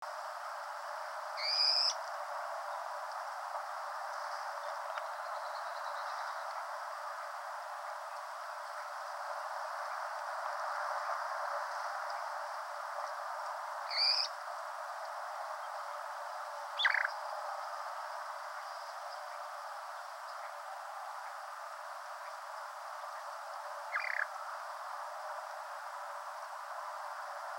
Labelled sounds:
Highland Elaenia (Elaenia obscura)
- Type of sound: call
- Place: near Arroio Pelotas - Pelotas, Rio Grande do Sul, Brazil
- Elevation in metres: 0
- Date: 2008-09-22 11:25